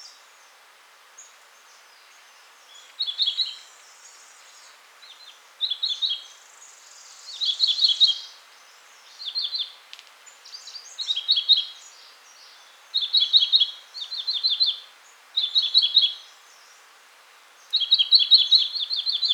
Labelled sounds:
Green Shrike-babbler (Pteruthius xanthochlorus)
- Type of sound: song